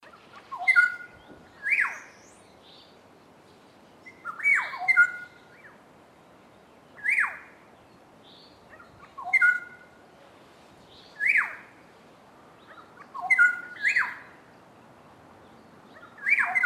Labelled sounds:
Black-headed Oriole (Oriolus larvatus)
- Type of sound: call
- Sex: female, male
- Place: Grahamstown, Western District, Eastern Cape, South Africa
- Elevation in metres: 600
- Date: 2018-08-15 14:00
- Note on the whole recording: Two orioles seen and heard calling in duet from a large tree in a suburban garden in late winter. One bird, probably the male, does the liquid piping call and the mate seems to do the shorter one-note call after each piping call